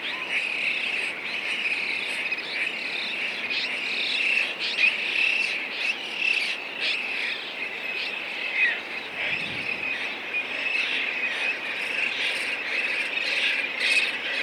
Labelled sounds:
Cassin's Auklet (Ptychoramphus aleuticus)
- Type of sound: song